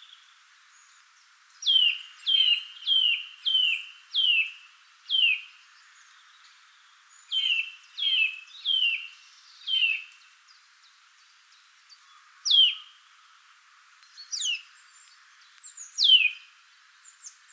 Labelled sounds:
Eurasian Nuthatch (Sitta europaea)
- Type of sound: song